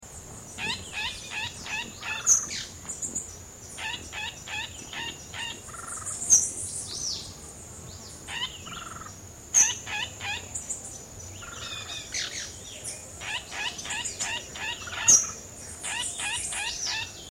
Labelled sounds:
Pale-bellied Tyrant-Manakin (Neopelma pallescens)
- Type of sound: call
- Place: 26 km S Valença, Bahia, Brazil
- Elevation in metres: 20
- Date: 2005-10-07 6:20
- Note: in response to Glaucidium brasilianum imitation